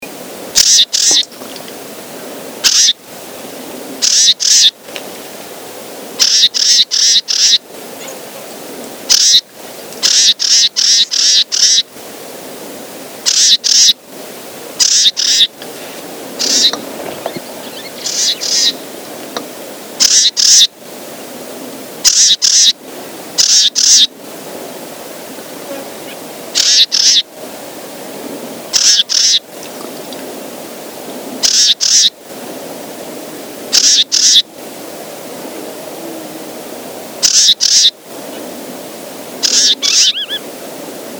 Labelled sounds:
Grey-backed Cisticola (Cisticola subruficapilla)
- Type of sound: call
- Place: Gosaberg, Tswalu Kalahari, Postmasburg, Northern Cape, South Africa
- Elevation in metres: 1300
- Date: 2014-11-28 15:00
- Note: Male displaying in rocky mountain hills with low shrubs